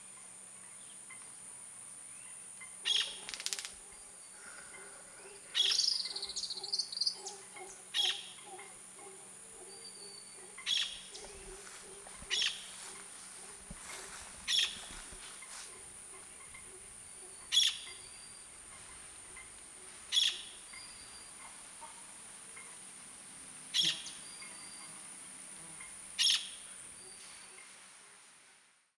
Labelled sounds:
Orange-fronted Parakeet (Eupsittula canicularis)
- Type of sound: call